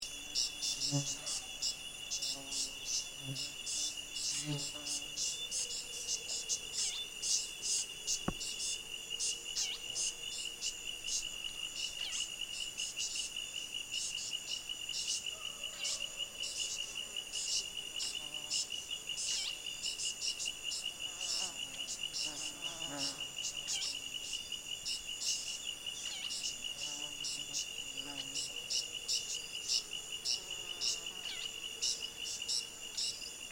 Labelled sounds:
Tawny-flanked Prinia (Prinia subflava)
- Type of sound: alarm call
- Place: Garleystown, Grand Gedeh, Liberia
- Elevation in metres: 240
- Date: 2013-02-23 18:40